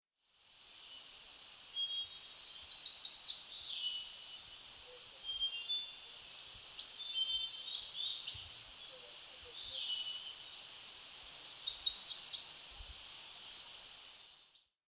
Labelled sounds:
Slate-throated Whitestart (Myioborus miniatus)
- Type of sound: song
- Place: La Romera near Medellin, Antioquia, Colombia
- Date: 2011-02-05 07:00